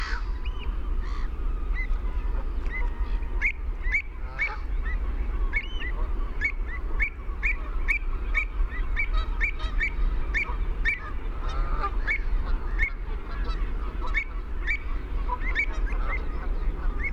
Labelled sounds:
Canada Goose (Branta canadensis)
- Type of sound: call
- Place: Suffolk Coastal District (near Gedgrave), Suffolk, England, United Kingdom
- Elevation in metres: 0
- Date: 2002-03-29